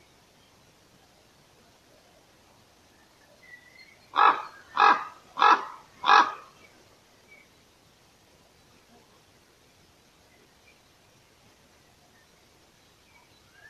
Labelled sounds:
Northern Raven (Corvus corax)
- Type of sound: call